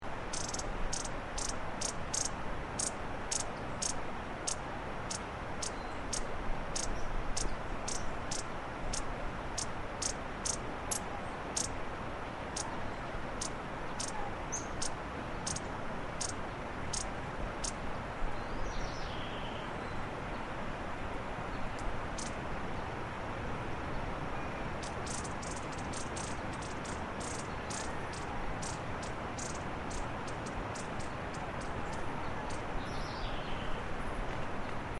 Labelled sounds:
Violet-headed Hummingbird (Klais guimeti)
- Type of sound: song
- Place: Cabanas Copalinga, Zamora, Zamora-Chinchipe, Ecuador
- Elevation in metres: 1000
- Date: 2011-05-02 16:24
- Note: On lodge grounds. Foraging sounds near the verbena garden. Likely the same individual as in XC120126